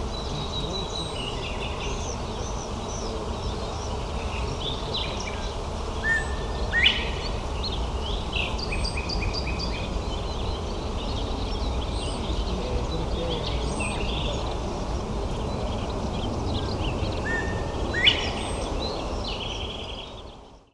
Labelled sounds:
Northern Bobwhite (Colinus virginianus)
- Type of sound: song